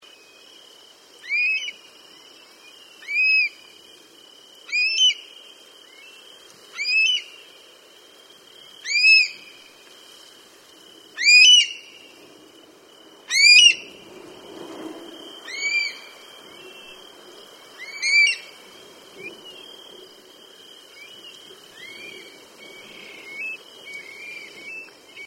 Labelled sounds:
Eurasian Stone-curlew (Burhinus oedicnemus)
- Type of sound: call
- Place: Sarroca de Lleida, Segrià, Catalunya, Spain
- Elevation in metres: 220
- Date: 2022-08-18 21:00